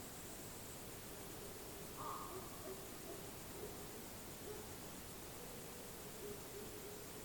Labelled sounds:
Eurasian Bittern (Botaurus stellaris)
- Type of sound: nocturnal flight call
- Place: Põlde (near Kaasiku), Saue Parish, Harju maakond, Estonia
- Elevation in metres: 40
- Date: 2020-09-01 02:30